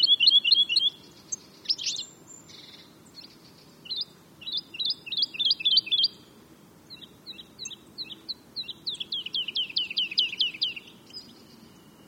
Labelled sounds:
Woodlark (Lullula arborea)
- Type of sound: song